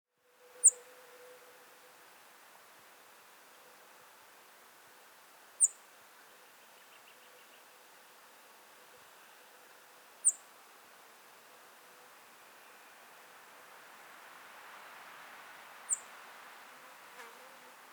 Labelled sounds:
Rock Bunting (Emberiza cia)
- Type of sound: call
- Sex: female
- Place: Darkesh, Maneh Va Samalqan, North Khorasan Province, Iran
- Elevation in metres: 1100
- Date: 2022-04-28 16:50